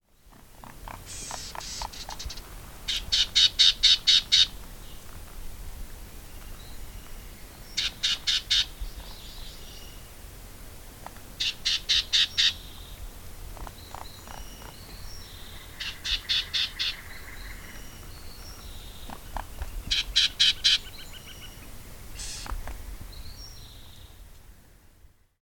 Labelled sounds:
Black-tailed Gnatcatcher (Polioptila melanura)
- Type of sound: song
- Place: Ironwood Forest NM southeast of Waterman Mtns, Pima County, Arizona, United States
- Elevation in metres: 750
- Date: 2024-02-23 09:10